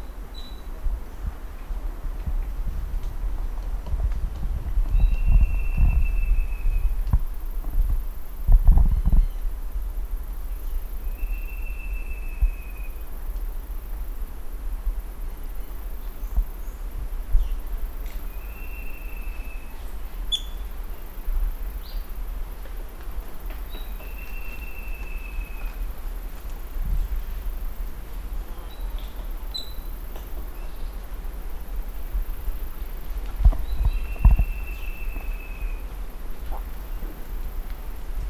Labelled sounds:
Western Fire-eye (Pyriglena maura)
- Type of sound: song